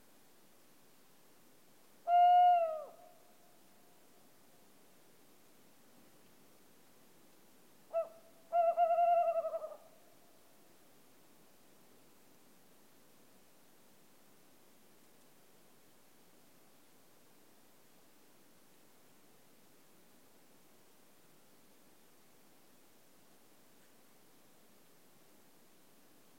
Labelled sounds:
Tawny Owl (Strix aluco)
- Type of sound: song
- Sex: male
- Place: Arudy, France
- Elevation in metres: 1065
- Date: 2024-03-13 20:00
- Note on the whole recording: Recorded in a beech-fir forest (little snow on the ground, rodents observed), air temperature 9-10 °C